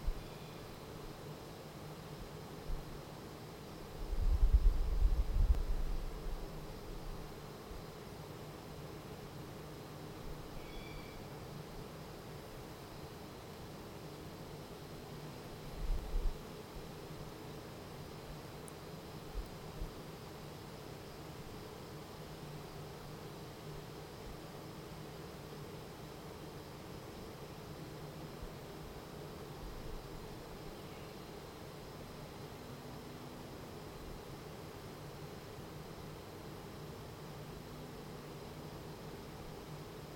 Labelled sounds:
Great Horned Owl (Bubo virginianus)